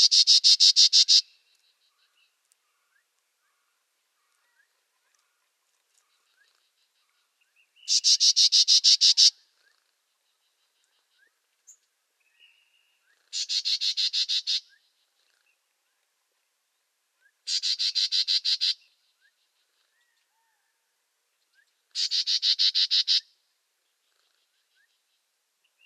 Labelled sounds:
Black-tailed Gnatcatcher (Polioptila melanura)